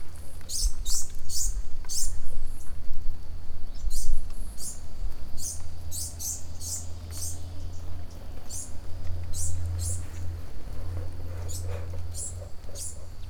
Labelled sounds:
Three-striped Warbler (Basileuterus tristriatus)
- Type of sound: call
- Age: juvenile
- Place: Antioquia, Municipio de Yarumal, Vereda Corcovado, carretera entre el Alto de Ventanas y el Cedro, Finca Villa Nueva., Colombia
- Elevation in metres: 2100
- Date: 2013-04-25 16:40
- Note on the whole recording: Ref: OHMYA 584. Regrabacion de XC131767. Llamados de un juvenil siguiendo un grupo de dos individuos en rastrojo denso cerca a quebrada. A 20m del mic. Vocalización natural. Durante lluvias. Al fondo Ranitomeya opisthomelas